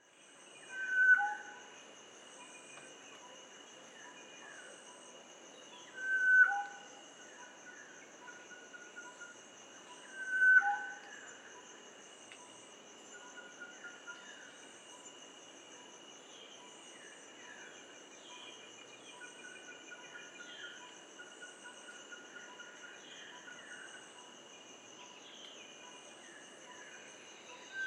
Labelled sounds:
Western Oriole (Oriolus brachyrynchus)
- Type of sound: song
- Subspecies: brachyrynchus
- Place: Parc National de la Forêt du Banco, Abidjan, Ivory Coast
- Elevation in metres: 30
- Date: 2019-11-24 09:30
- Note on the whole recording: High up in canopy